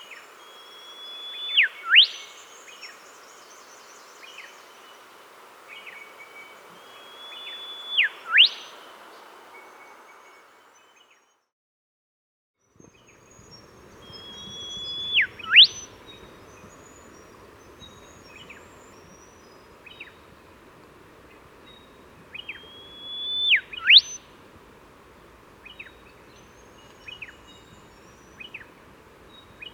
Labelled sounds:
Olive Whistler (Pachycephala olivacea)
- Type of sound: song